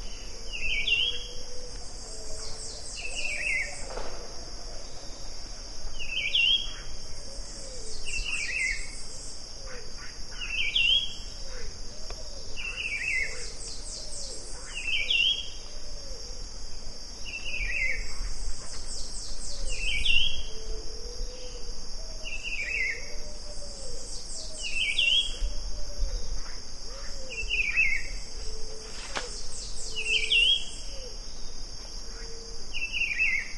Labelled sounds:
Buff-throated Saltator (Saltator maximus)
- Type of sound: song